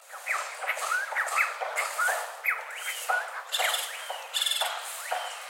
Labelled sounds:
Rufous-backed Wren (Campylorhynchus capistratus)
- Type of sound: call
- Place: Guanacaste, Costa Rica
- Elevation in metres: 10
- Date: 2015-03-24 06:30
- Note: Heard this sound many times in the neighborhood over the week. Never saw the culprit but I got the impression this high pitched sound was coming from Rufous-naped Wrens. My initial comment was meant for another recording. This is a pretty standard song the Rufous-naped Wrens were singing constantly in the neighbourhood